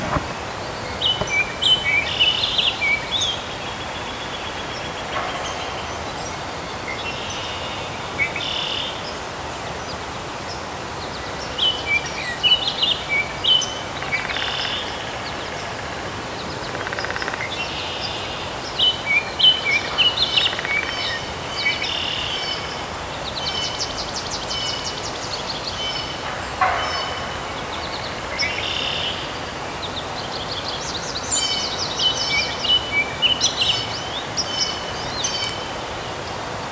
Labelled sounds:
Baltimore Oriole (Icterus galbula)
- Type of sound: song
- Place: Hawk Rise Sanctuary (near Linden), Union County, New Jersey, United States
- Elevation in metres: 0
- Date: 2020-04-29 07:00